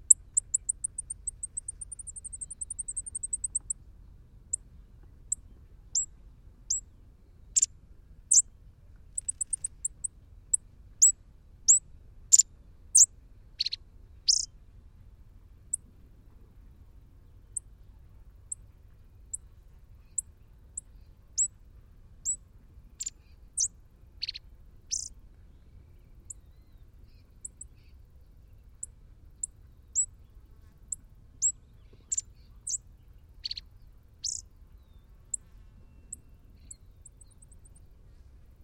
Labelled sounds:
Botteri's Sparrow (Peucaea botterii)